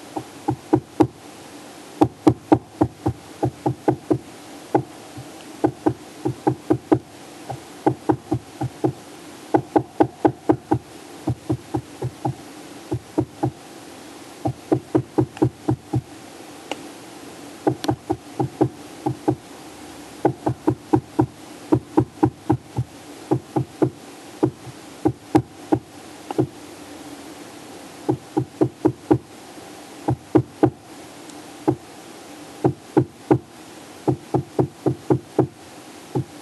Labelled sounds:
Black Woodpecker (Dryocopus martius)
- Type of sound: drumming